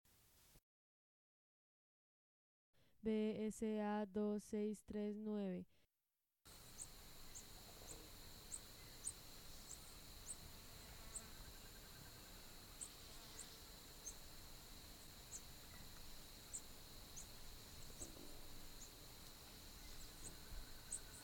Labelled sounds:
Chiribiquete Emerald (Chlorostilbon olivaresi)
- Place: PNN Chiribiquete, río Mesay Puerto abeja, Colombia
- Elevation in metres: 350
- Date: 1999-01-06